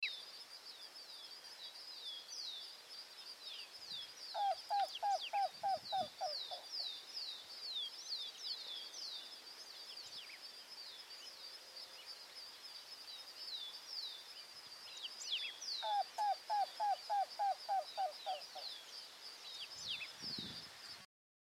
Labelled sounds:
Dark-billed Cuckoo (Coccyzus melacoryphus)
- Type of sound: song
- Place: Lavalleja, Uruguay
- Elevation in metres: 110
- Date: 2014-12-14 10:00